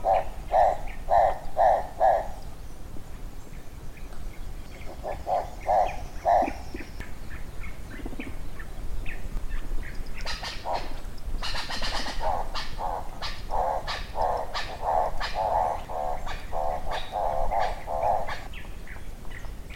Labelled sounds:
Hartlaub's Turaco (Tauraco hartlaubi)
- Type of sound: song
- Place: The Salient, Aberdares, Nyeri, Kenya
- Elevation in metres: 2100
- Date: 2017-10-22 12:30